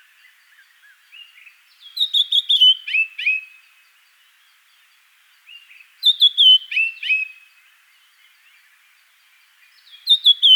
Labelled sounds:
White-browed Scrub Robin (Cercotrichas leucophrys)
- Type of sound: song